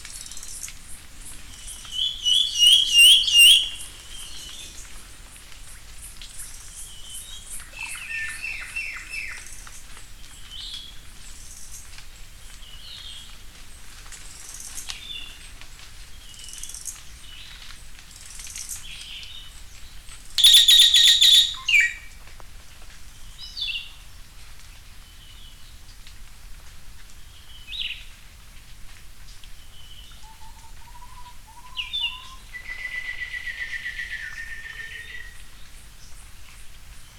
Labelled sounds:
Subtropical Cacique (Cacicus uropygialis)
- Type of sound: song